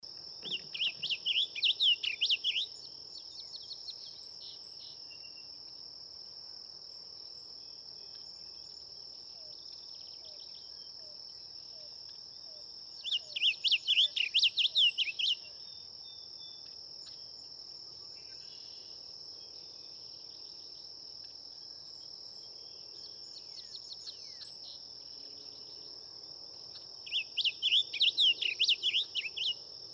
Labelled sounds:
Blue Grosbeak (Passerina caerulea)
- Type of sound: song
- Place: Hisle Park, United States
- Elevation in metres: 300
- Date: 2016-07-10 08:30
- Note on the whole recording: Singing from the top of a tree Editing: None Equipment: Olympus WS-822 digital recorder with Wildtronics Mono amplified parabolic microphone